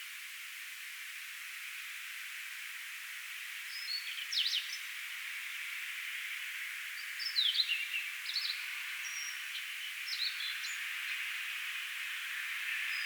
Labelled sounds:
Siberian Rubythroat (Calliope calliope)
- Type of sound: song